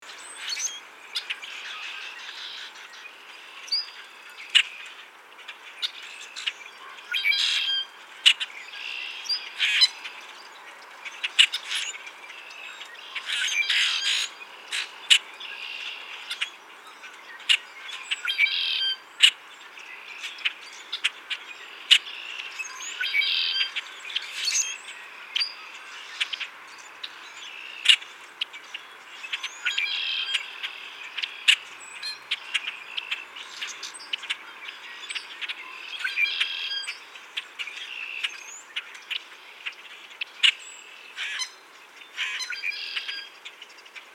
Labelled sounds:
Common Grackle (Quiscalus quiscula)
- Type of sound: call, song
- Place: Sioux Center, Sioux, Iowa, United States
- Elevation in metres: 440
- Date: 2013-04-19 19:56
- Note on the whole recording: Several grackles slightly apart from a several larger flocks of grackles and red-winged blackbirds around dusk. Recorded with homemade parabolic reflector and Olympus LS-10S. Filtered background noise below 1kHz